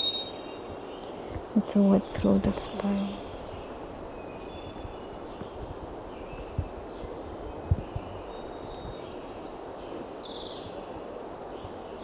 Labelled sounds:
White-throated Sparrow (Zonotrichia albicollis)
- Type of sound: song